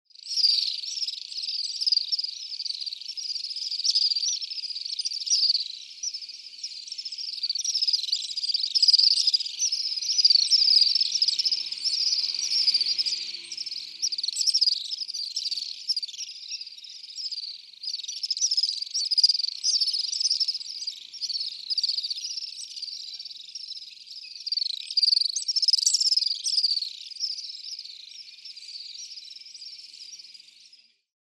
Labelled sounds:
Little Swift (Apus affinis)
- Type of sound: call
- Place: St Lucia area, Kwazulu-Natal, South Africa
- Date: 2014-11-02 11:00